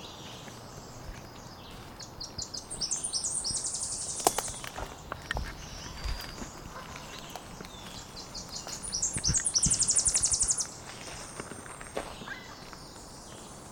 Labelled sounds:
Black-throated Green Warbler (Setophaga virens)
- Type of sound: song